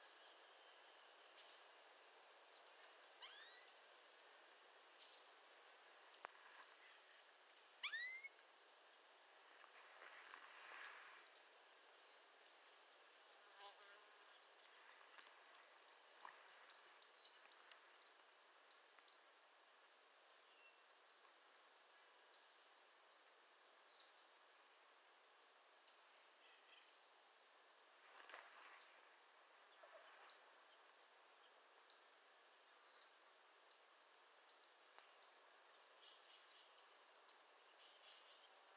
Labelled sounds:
Eared Quetzal (Euptilotis neoxenus)